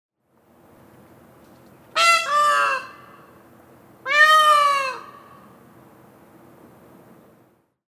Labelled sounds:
Indian Peafowl (Pavo cristatus)
- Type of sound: song
- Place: Jetty Park, Port Canaveral, Florida, United States
- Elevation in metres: 0
- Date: 2018-09-11 07:06